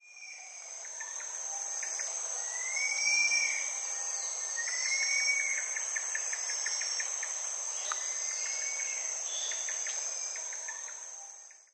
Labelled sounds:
Crested Partridge (Rollulus rouloul)
- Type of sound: call
- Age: adult
- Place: Lenggor Forest, Johor, Malaysia
- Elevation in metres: 60
- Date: 2023-08-04 10:00